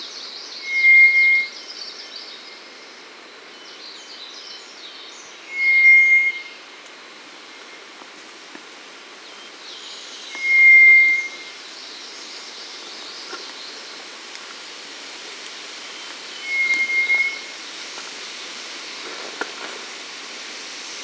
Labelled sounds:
White's Thrush (Zoothera aurea)
- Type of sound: song
- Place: Irkutsky District, Irkutskaya oblast, Russian Federation
- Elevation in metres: 550
- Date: 2019-06-18 05:00